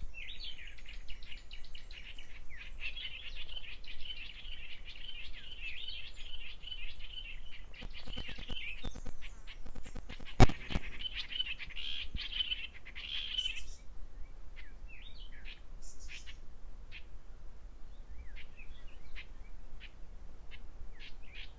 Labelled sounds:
Cape Batis (Batis capensis)